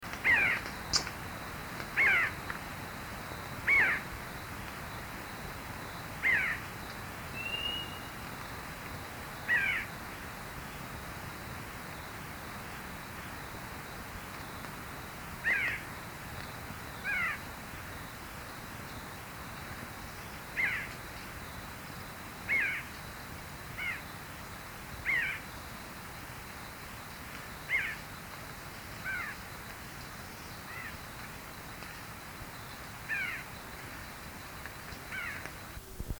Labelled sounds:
Plain Antvireo (Dysithamnus mentalis)
- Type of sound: call
- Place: Misiones; Parque Nacional Iguazu, Argentina
- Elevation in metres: 190
- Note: Previously published on AVoCet as AV8008. Certainty: slightly less than 100%. ID determined by: not specifically indicated; recordist normally sees birds recorded and indicates if any question. GPS: Google Earth